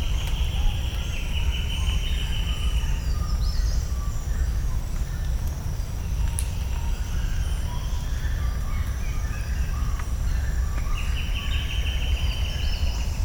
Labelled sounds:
Grey-cowled Wood Rail (Aramides cajaneus)
- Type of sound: song